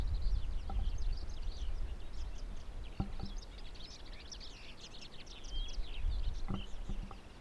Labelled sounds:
Common Linnet (Linaria cannabina)
- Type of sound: song
- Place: Steps Hill, United Kingdom
- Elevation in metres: 240
- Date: 2020-05-07 10:00